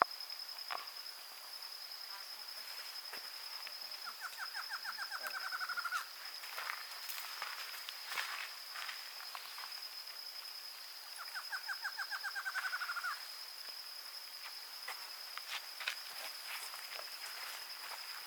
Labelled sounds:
Barred Antshrike (Thamnophilus doliatus)
- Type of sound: call
- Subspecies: capistratus
- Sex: male
- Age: adult
- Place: Araripe National Forest, Crato, Ceará State, Brazil
- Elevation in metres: 900
- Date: 2022-03-20 07:00